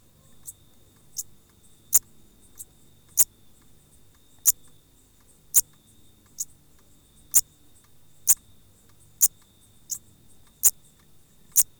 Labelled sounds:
Epirus Marbled Bush-cricket (Eupholidoptera epirotica)
- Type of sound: calling song